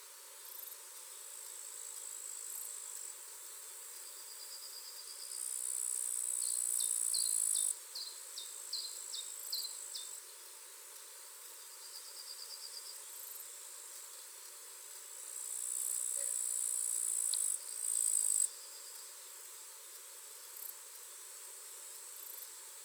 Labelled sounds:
Common Chiffchaff (Phylloscopus collybita)